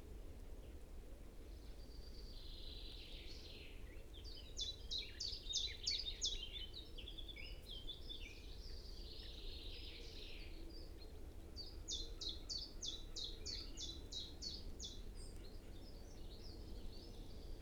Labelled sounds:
Common Chiffchaff (Phylloscopus collybita)
- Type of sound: song